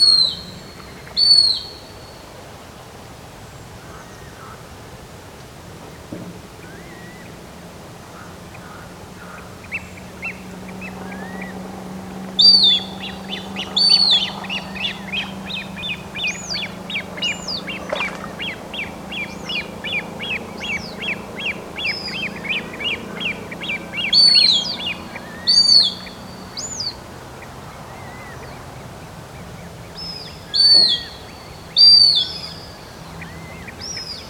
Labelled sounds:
Western Marsh Harrier (Circus aeruginosus)